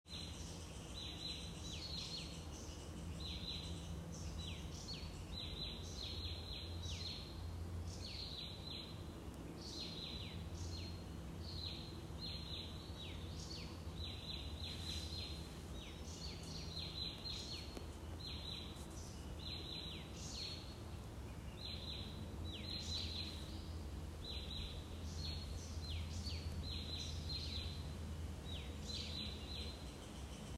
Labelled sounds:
Green-backed Tit (Parus monticolus)
- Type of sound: call
- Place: Laifengshan National Forest Park, Tengchong, Yunnan, China
- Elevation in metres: 1800
- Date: 2022-05-22 13:54